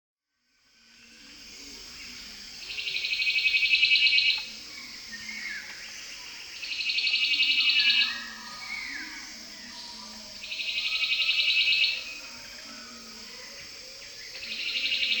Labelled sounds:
Frilled Monarch (Arses telescopthalmus)
- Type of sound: song
- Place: near Malagufuk, Klasow Valley, Sorong, Papua Barat, Indonesia
- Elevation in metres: 100
- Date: 2019-08-19 15:30